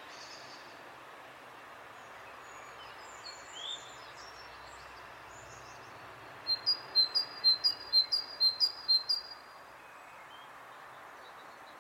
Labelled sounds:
Great Tit (Parus major)
- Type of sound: song